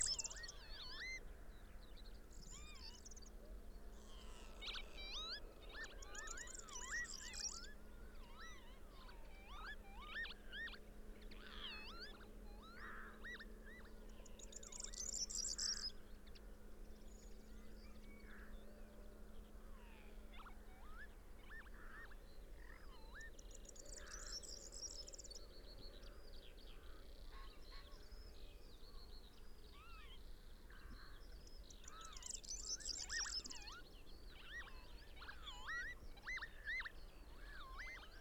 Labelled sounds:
Corn Bunting (Emberiza calandra)
- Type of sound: song
- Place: Ryedale District (near West Heslerton), North Yorkshire, England, United Kingdom
- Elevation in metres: 160
- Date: 2017-04-17 07:26
- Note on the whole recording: Corn bunting song ... call ... not filtered ... parabolic ... background noise